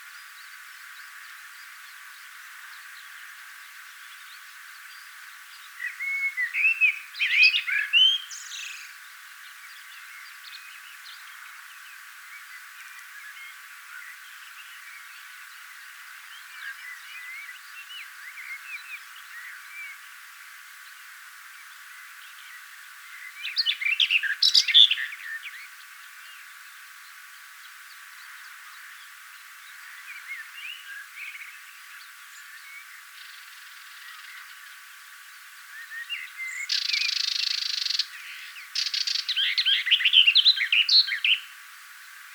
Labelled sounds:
Barred Warbler (Curruca nisoria)